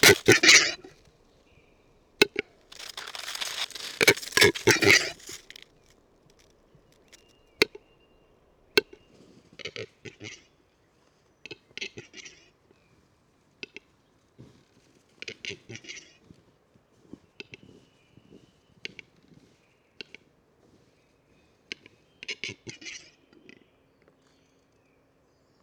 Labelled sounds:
Western Capercaillie (Tetrao urogallus)